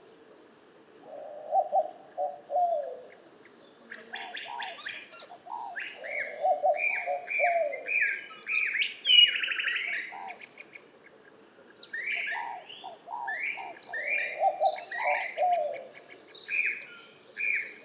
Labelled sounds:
Inca Dove (Columbina inca)